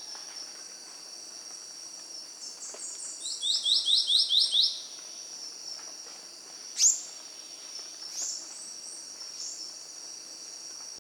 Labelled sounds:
Black-naped Monarch (Hypothymis azurea)
- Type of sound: song